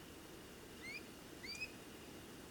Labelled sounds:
Eurasian Stone-curlew (Burhinus oedicnemus)
- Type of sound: nocturnal flight call
- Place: Santa Coloma de Queralt, Catalunya, Spain
- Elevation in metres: 700
- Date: 2020-08-02 05:01